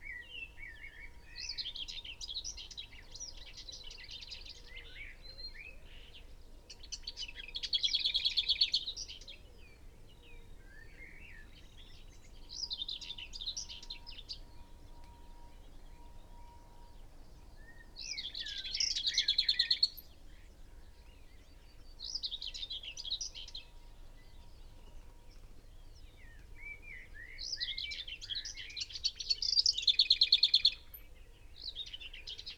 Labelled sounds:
Lesser Whitethroat (Curruca curruca)
- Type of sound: song